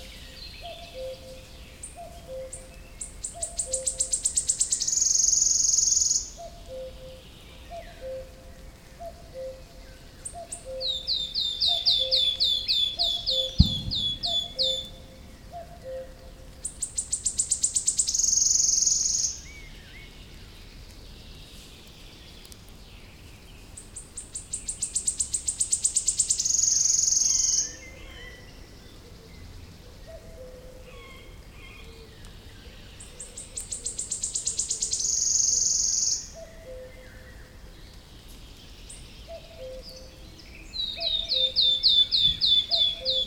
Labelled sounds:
Wood Warbler (Phylloscopus sibilatrix)
- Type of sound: song